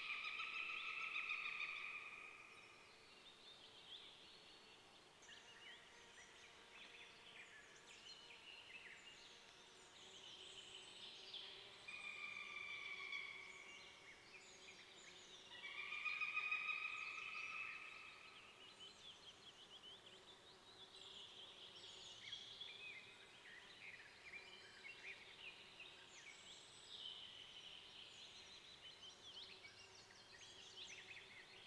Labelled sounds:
Northern Goshawk (Accipiter gentilis)
- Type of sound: call